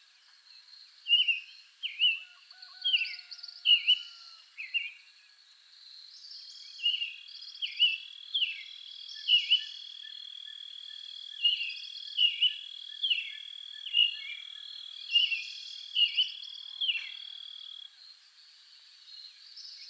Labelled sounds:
Summer Tanager (Piranga rubra)
- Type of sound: song